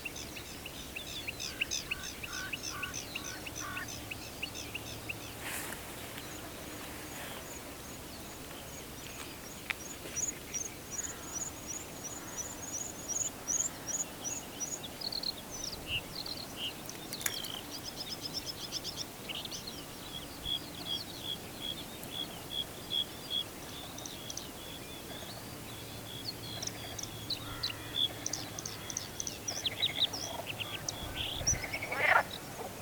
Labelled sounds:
Bluethroat (Luscinia svecica)
- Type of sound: song